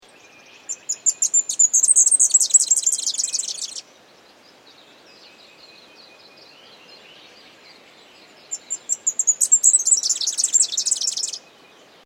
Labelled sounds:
Superb Fairywren (Malurus cyaneus)
- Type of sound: song
- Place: Sunny Corner, NSW, Australia
- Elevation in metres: 1203
- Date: 1996-11-26 04:21
- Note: typical reel from a male